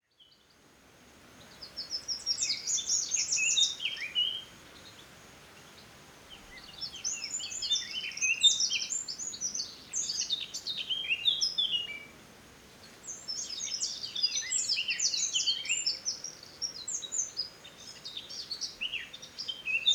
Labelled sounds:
Eurasian Wren (Troglodytes troglodytes)
- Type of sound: song
- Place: Ribeira da Assêca - Ponte São Domingos, Tavira, Faro, Portugal
- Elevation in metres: 10
- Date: 2020-07-21 09:21